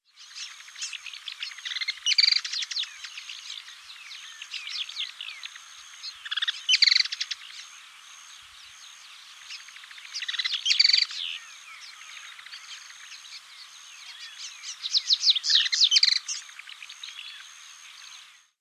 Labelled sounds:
Chinchipe Spinetail (Synallaxis chinchipensis)
- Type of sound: song
- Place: Chirinos road, Cajamarca, Peru
- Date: 2007-12-27 08:10
- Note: ID certainty 100%. (Archiv. tape 522 side A track 149 seq. A)